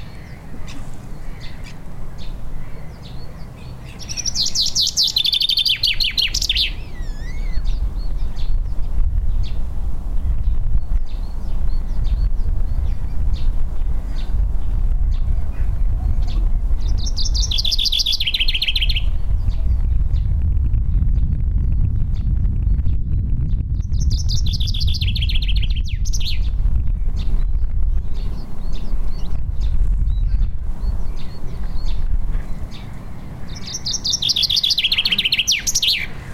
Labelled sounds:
Common Chaffinch (Fringilla coelebs)
- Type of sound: song